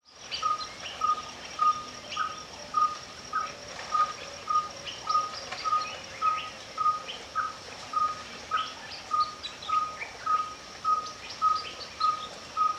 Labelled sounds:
Yellow-fronted Tinkerbird (Pogoniulus chrysoconus)
- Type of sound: song
- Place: Kafue National Park, Zambia
- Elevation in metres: 1100
- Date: 2023-08-27 08:30